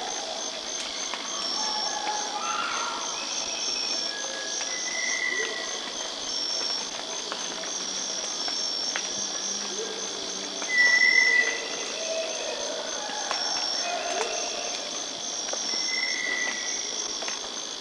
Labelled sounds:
Little Tinamou (Crypturellus soui)
- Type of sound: song